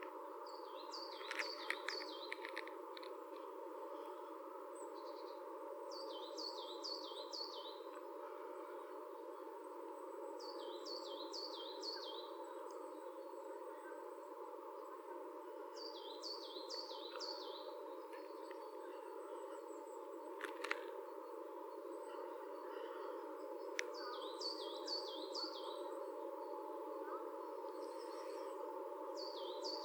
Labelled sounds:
Coal Tit (Periparus ater)
- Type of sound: song
- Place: Bobingen / Schwettinger -in Bayern, Germany
- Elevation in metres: 516
- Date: 2020-02-07